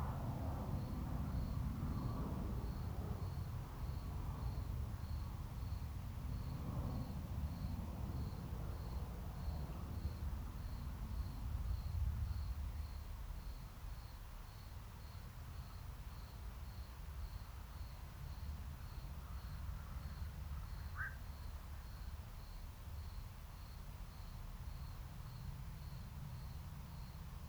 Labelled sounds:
Black-crowned Night Heron (Nycticorax nycticorax)
- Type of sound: nocturnal flight call